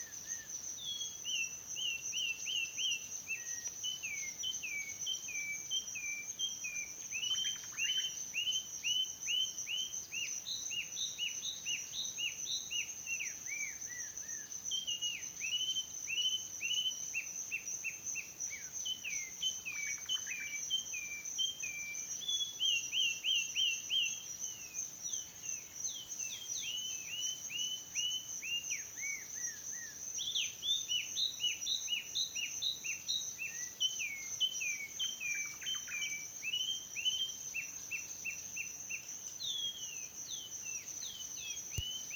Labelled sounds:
Bearded Scrub Robin (Cercotrichas quadrivirgata)
- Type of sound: song
- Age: adult
- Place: Siavonga area, Southern province, Zambia
- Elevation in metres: 500
- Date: 2018-12-09 06:00
- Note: A high pass filter was used and the recording was normalised